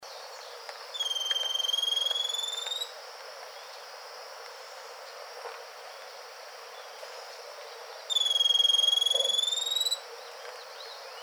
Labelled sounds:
Chestnut-crowned Becard (Pachyramphus castaneus)
- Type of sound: song
- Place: Parque Estadual Intervales, SP, Brazil
- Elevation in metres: 850
- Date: 2011-02-15 13:20